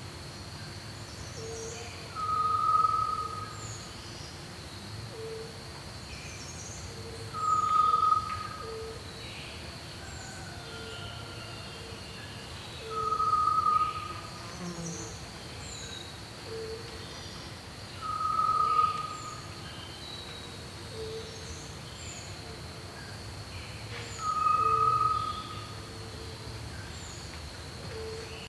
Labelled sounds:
Grey Tinamou (Tinamus tao)
- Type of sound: advertising song of female